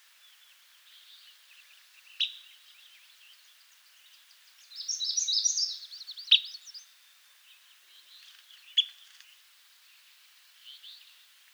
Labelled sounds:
Alder Flycatcher (Empidonax alnorum)
- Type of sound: call